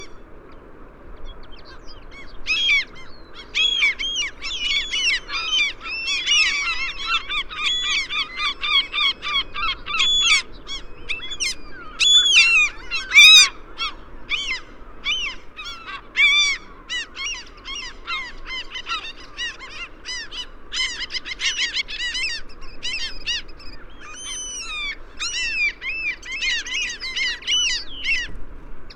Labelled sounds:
Common Gull (Larus canus)
- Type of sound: call, flight call
- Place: Suffolk Coastal District, Suffolk, England, United Kingdom
- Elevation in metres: 0
- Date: 2010-05-06 05:18
- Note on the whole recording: Common gull calls ... RSPB Havergate Island ... not filtered ... parabolic